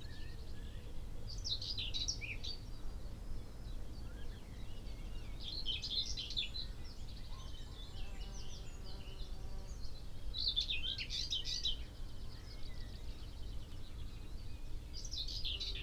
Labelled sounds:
Common Whitethroat (Curruca communis)
- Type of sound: song